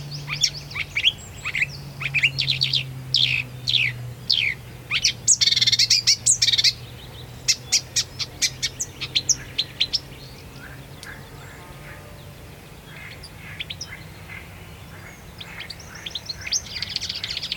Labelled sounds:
Marsh Warbler (Acrocephalus palustris)
- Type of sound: song